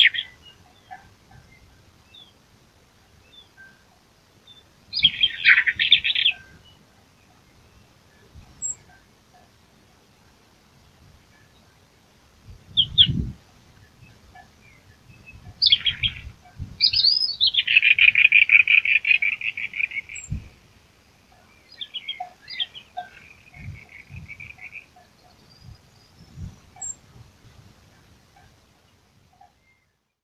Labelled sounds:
Isabelline Wheatear (Oenanthe isabellina)
- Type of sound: song